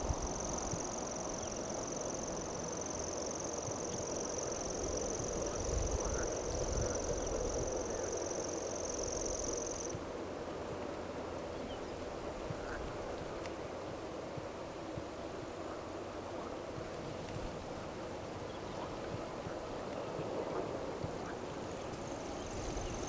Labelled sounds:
Common Grasshopper Warbler (Locustella naevia)
- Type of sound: song